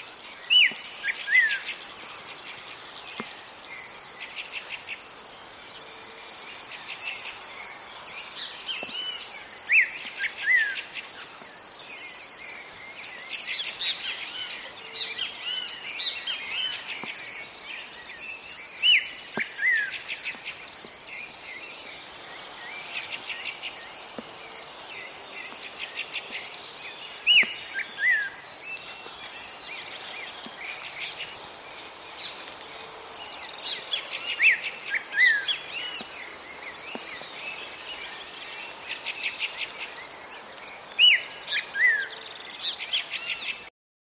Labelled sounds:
Black-throated Grosbeak (Saltator fuliginosus)
- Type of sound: song